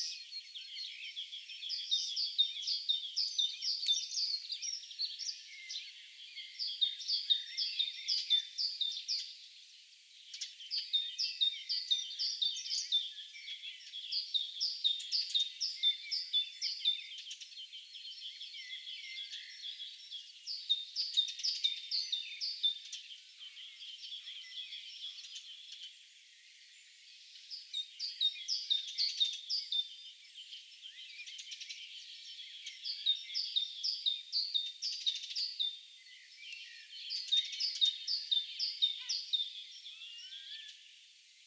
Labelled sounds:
Great Tit (Parus major)
- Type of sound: song